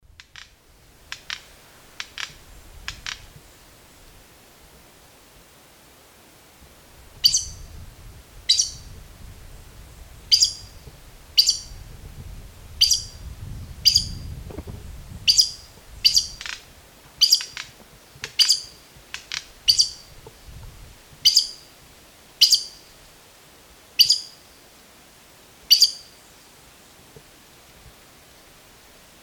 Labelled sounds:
Yellow-eared Toucanet (Selenidera spectabilis)
- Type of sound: call
- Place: Cerro Jefe, Panama
- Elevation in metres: 900
- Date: 2012-02-25